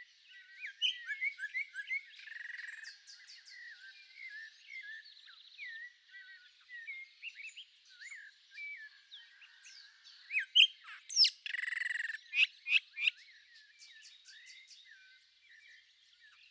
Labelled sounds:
Blue Mockingbird (Melanotis caerulescens)